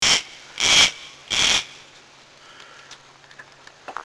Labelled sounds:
Snail Kite (Rostrhamus sociabilis)
- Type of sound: call
- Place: Gatun Lake, Panama
- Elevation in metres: 30
- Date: 2012-12-18 10:30
- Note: bird calling from short distance to the boat